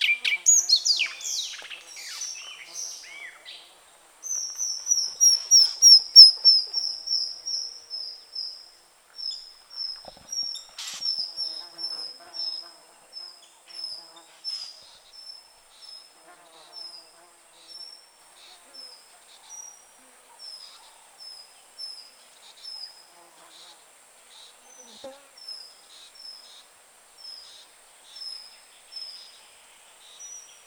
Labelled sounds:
Arnot's Chat (Myrmecocichla arnotti)
- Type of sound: call, song
- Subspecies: arnotti
- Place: Liwonde NP southern area, Machinga, Southern Region, Malawi
- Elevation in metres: 480
- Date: 2015-12-06 07:47